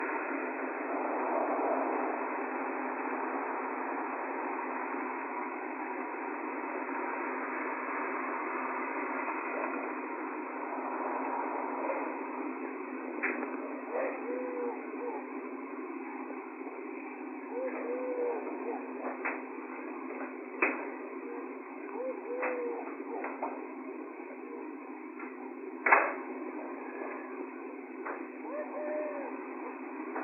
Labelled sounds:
Eurasian Collared Dove (Streptopelia decaocto)
- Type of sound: flight call, song
- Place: Bobingen / Schwettinger -in Bayern, Germany
- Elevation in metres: 516
- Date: 2021-08-16